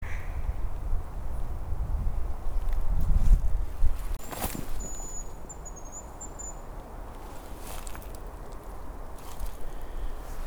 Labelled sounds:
Hazel Grouse (Tetrastes bonasia)
- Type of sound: song
- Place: Noyabrsk, Gorod Noyabr'sk, Yamalo-Nenetskiy, Russian Federation
- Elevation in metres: 100
- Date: 2018-06-03 14:30